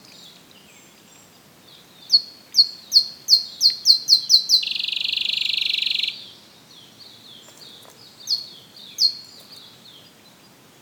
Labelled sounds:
Knysna Warbler (Bradypterus sylvaticus)
- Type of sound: song
- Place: Cape Town, Cape Town, Western Cape, South Africa
- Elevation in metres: 650
- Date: 2014-12-24 09:00
- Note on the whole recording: Recorded towards the top of Skeleton Gorge this is likely one of the last remaining individuals of this species still resident on the Cape Peninsula of Cape Town. Individual birds have been recorded sporadically in the greenbelts of Constantia, but their numbers have reduced drastically over the last 10 years with no recent breeding recorded. This recording is interesting because the bird changes the pitch of its song at one point, which is not something they do very commonly